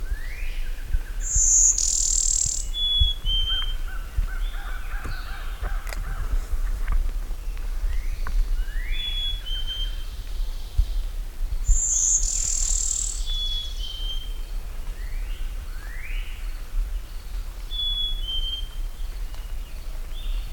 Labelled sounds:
Blue-winged Warbler (Vermivora cyanoptera)
- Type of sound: song
- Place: Michigan, Port Huron SGA, United States
- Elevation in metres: 250
- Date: 2008-06-15